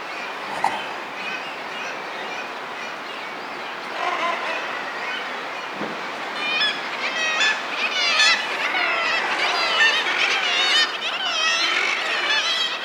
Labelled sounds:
Thick-billed Murre (Uria lomvia)